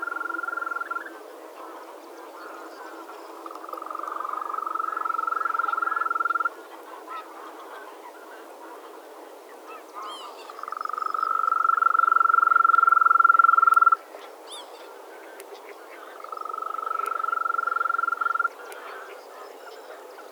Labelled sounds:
Green Toad (Bufotes viridis)
- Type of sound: advertisement call